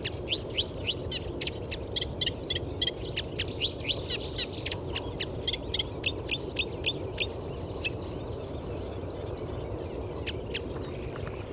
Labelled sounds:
African Reed Warbler (Acrocephalus baeticatus)
- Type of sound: song